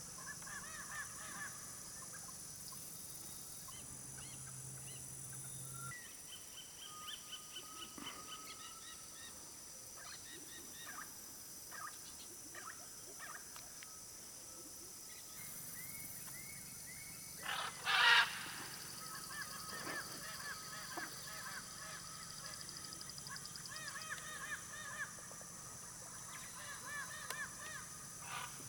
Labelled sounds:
Blue-and-yellow Macaw (Ara ararauna)
- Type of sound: flight call